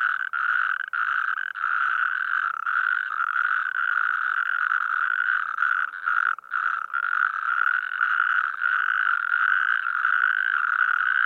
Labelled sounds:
Natterjack Toad (Epidalea calamita)
- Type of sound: advertisement call